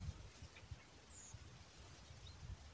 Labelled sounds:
Redwing (Turdus iliacus)
- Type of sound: flight call
- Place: Oprisavci, Općina Oprisavci, Brodsko-posavska županija, Croatia
- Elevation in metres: 80
- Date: 2020-12-19 09:30